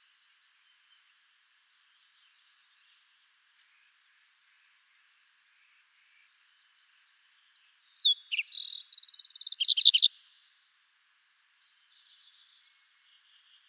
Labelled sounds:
Green-tailed Towhee (Pipilo chlorurus)
- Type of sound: song